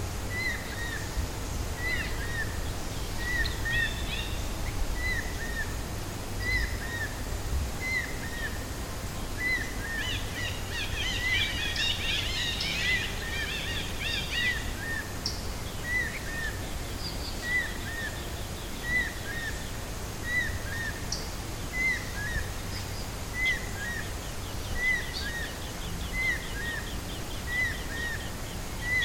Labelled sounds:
Stork-billed Kingfisher (Pelargopsis capensis)